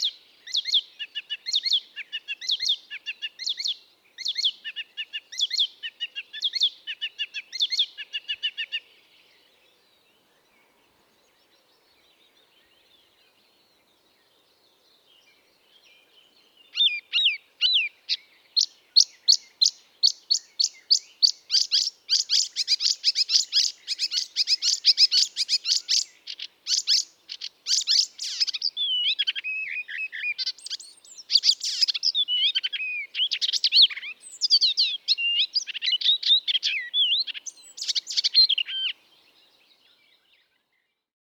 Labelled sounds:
Icterine Warbler (Hippolais icterina)
- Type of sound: song